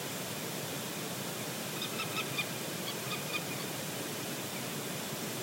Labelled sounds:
Common Moorhen (Gallinula chloropus)
- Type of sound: nocturnal flight call
- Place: Home, Highland Council, Scotland, United Kingdom
- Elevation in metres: 70
- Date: 2020-04-26 00:30